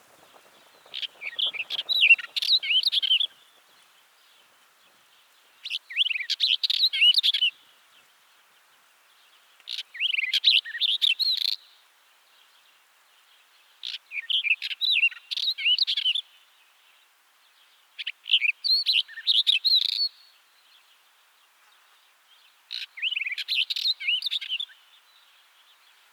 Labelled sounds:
Black Wheatear (Oenanthe leucura)
- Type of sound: song